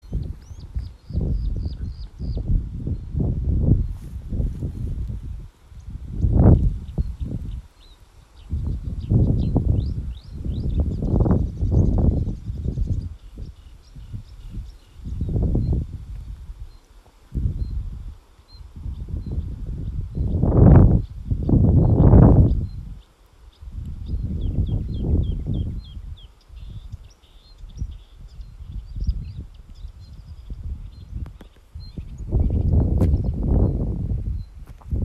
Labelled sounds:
Marsh Warbler (Acrocephalus palustris)
- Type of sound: song
- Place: Strängnäs Municipality, Södermanlands län, Sweden
- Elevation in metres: 10
- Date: 2019-07-09 09:07